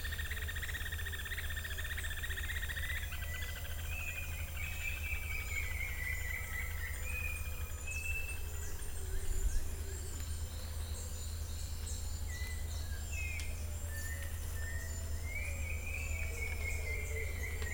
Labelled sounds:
Yellow-backed Oriole (Icterus chrysater)
- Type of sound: song